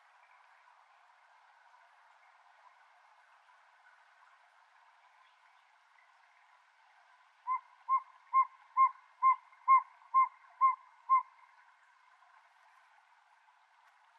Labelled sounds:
Mountain Pygmy Owl (Glaucidium gnoma)
- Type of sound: song